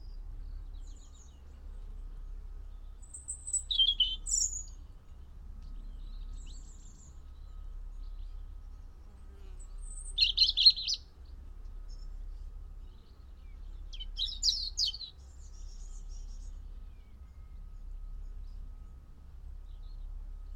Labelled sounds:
European Robin (Erithacus rubecula)
- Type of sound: song